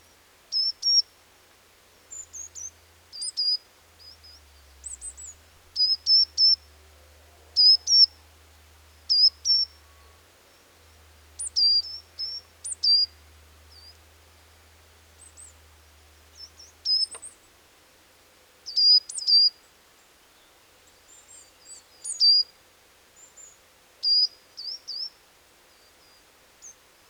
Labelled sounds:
Coal Tit (Periparus ater)
- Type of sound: call